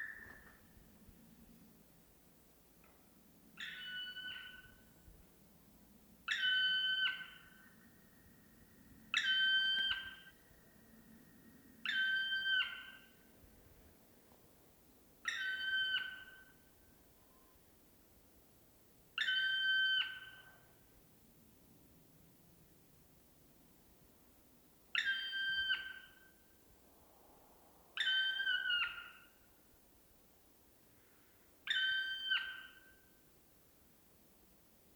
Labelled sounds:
Black Woodpecker (Dryocopus martius)
- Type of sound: call